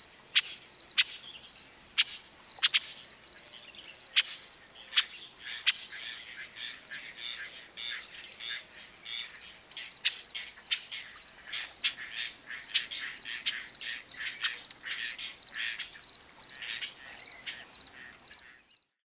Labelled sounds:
Orchard Oriole (Icterus spurius)
- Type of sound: call